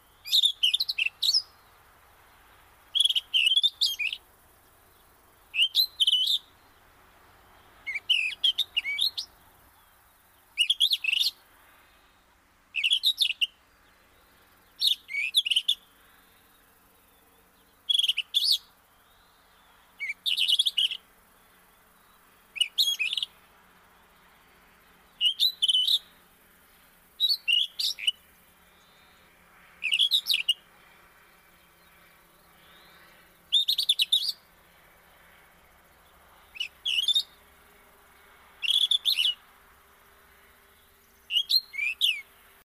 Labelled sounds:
Rufous-tailed Scrub Robin (Cercotrichas galactotes)
- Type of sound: song